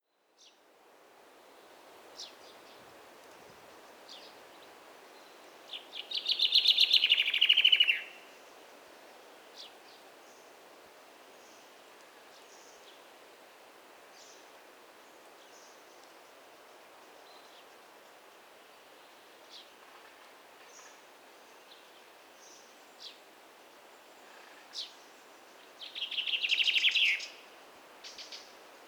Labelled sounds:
Common Chaffinch (Fringilla coelebs)
- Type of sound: song
- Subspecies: spodiogenys
- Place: Forêt du Remel, Menzel Jemil, Gouvernorat de Bizerte, Tunisia
- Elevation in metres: 30
- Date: 2015-05-11 16:00